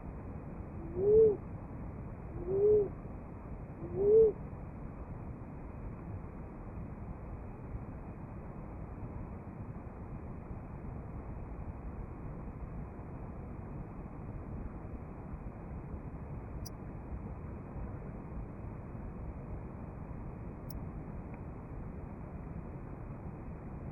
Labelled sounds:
Barred Cuckoo-Dove (Macropygia unchall)
- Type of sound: call